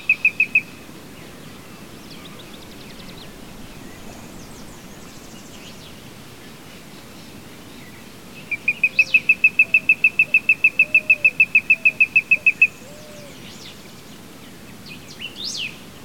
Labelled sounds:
Olive-crowned Crescentchest (Melanopareia maximiliani)
- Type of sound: song